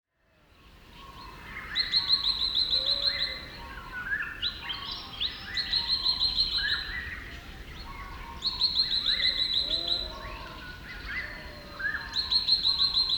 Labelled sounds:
Brown Treecreeper (Climacteris picumnus)
- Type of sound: song
- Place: Duck Creek, Bogan Shire Council, New South Wales, Australia
- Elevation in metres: 160
- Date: 2020-08-31 07:00